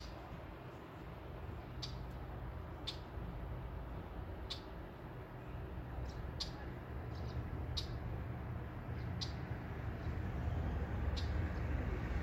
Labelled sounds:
Red-backed Shrike (Lanius collurio)
- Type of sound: alarm call
- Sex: male
- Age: adult
- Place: San Giovanni in Fiore, Provincia di Cosenza, Calabria, Italy
- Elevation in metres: 1000
- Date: 2020-07-20 17:40